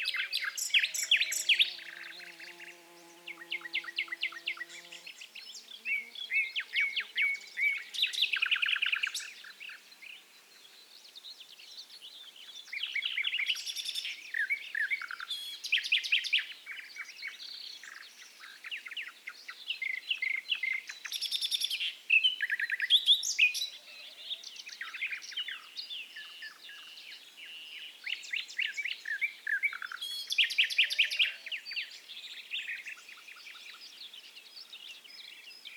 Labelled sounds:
Common Nightingale (Luscinia megarhynchos)
- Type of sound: song